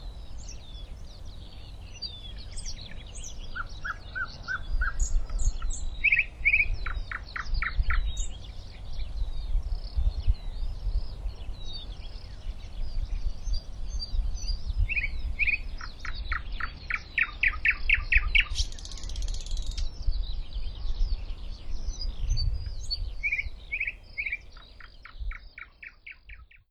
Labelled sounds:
Thrush Nightingale (Luscinia luscinia)
- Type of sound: song